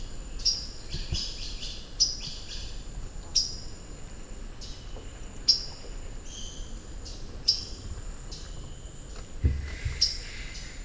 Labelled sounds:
Northern Waterthrush (Parkesia noveboracensis)
- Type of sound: call
- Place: El Castaño, Mapastepec, Chiapas, Mexico
- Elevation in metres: 10
- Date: 2018-12-20 14:00